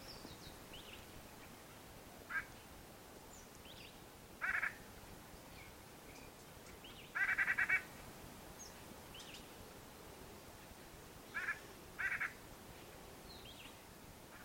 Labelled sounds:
Yellow-bellied Greenbul (Chlorocichla flaviventris)
- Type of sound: call
- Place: Brindavan River Camp, Zambezi River, Zambia
- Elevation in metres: 360
- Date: 2015-07-14 07:00